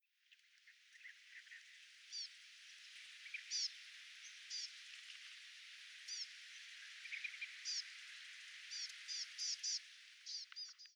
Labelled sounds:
Nile Valley Sunbird (Hedydipna metallica)
- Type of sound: call
- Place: Oman, Mudayy
- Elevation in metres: 550
- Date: 2019-02-26 09:03